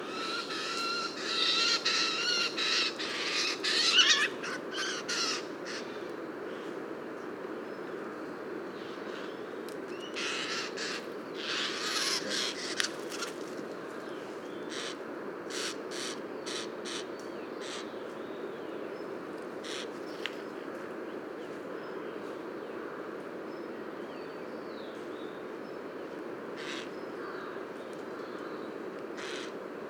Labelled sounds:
Eurasian Jay (Garrulus glandarius)
- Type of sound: call
- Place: Zhongzhiguan Trail, Taiwan
- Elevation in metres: 2300
- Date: 2020-06-16 14:00